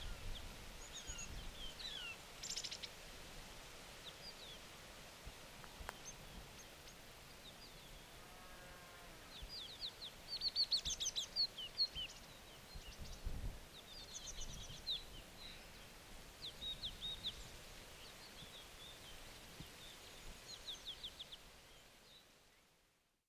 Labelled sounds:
Great Tit (Parus major)
- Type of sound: call